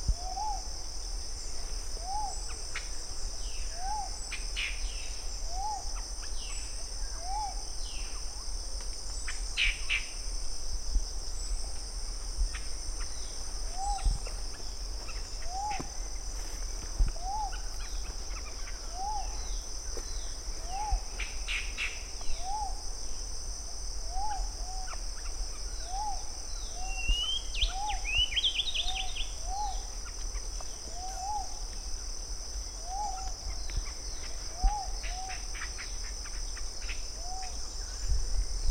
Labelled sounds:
Sultan's Cuckoo-Dove (Macropygia doreya)
- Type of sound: song